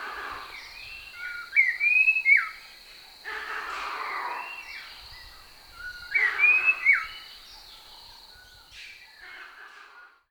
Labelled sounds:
Rufous-tailed Palm Thrush (Cichladusa ruficauda)
- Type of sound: song